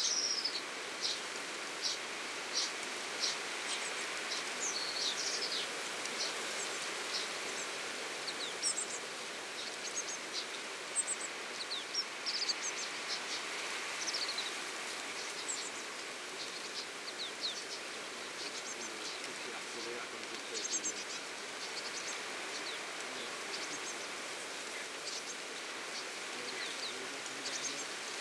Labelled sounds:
Azure Tit (Cyanistes cyanus)